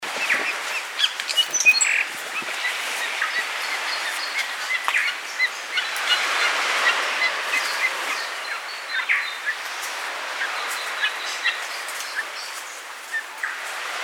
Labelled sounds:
Tui (Prosthemadera novaeseelandiae)
- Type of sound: call, song
- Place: Ulva Island, New Zealand
- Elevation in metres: 50
- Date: 2015-11-13 15:00
- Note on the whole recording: Natural soft song and calls from one of two birds as they foraged on small flowers about 3-5m up in understory of native forest near beach